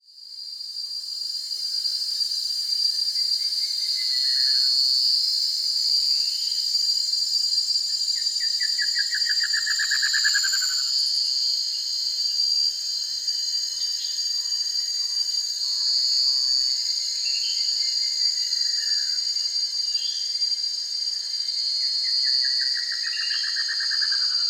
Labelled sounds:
Scarlet-rumped Trogon (Harpactes duvaucelii)
- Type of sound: song
- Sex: female, male
- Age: adult, juvenile
- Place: Johor, Panti Forest Reserve, Bunker Trail, Malaysia
- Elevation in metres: 10
- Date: 2024-03-16 12:30